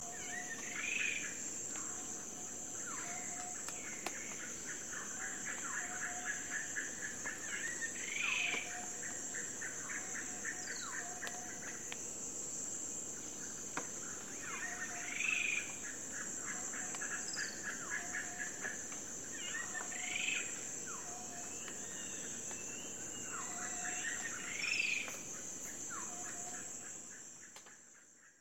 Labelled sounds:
Plain Greenbul (Eurillas curvirostris)
- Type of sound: call
- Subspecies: leonina
- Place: Parc National du Banco, Ivory Coast
- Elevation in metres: 30
- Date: 2019-12-17 09:00
- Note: Same structure as in XC529163